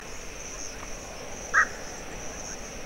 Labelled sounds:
Black-crowned Night Heron (Nycticorax nycticorax)